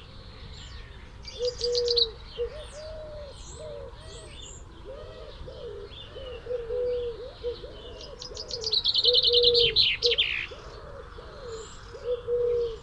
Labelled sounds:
Common Chaffinch (Fringilla coelebs)
- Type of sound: song